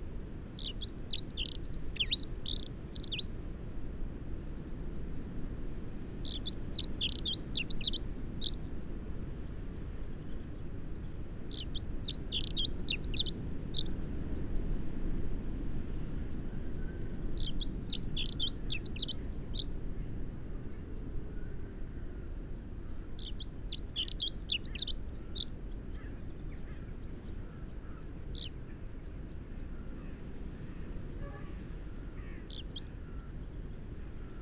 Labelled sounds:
Dunnock (Prunella modularis)
- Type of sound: song